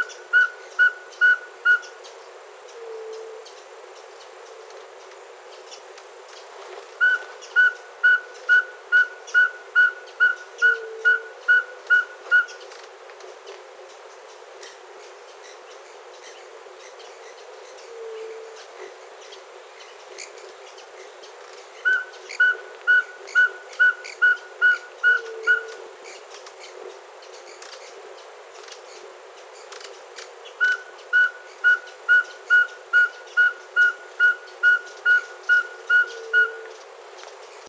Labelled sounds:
Colima Pygmy Owl (Glaucidium palmarum)
- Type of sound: song